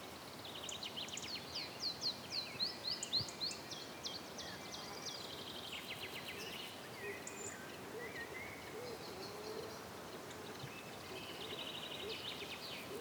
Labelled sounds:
Common Chiffchaff (Phylloscopus collybita)